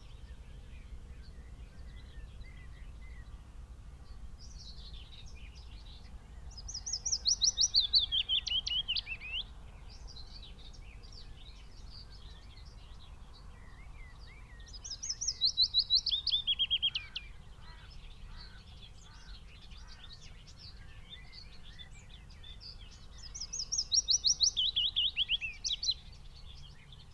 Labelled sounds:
Willow Warbler (Phylloscopus trochilus)
- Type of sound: song